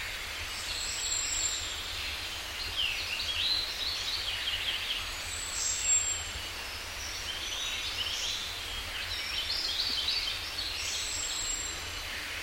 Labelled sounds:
Spot-tailed Sparrowhawk (Accipiter trinotatus)
- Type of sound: call